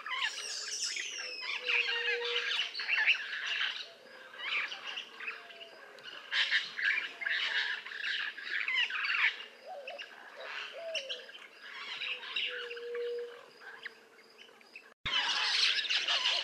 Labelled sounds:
White-fronted Amazon (Amazona albifrons)
- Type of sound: call